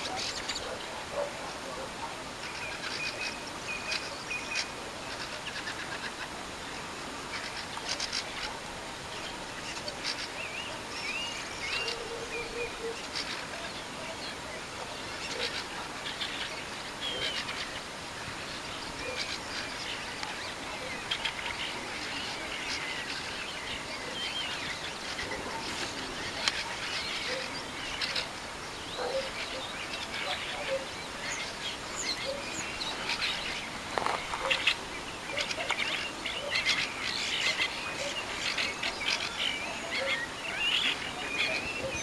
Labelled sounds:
Fieldfare (Turdus pilaris)
- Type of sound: song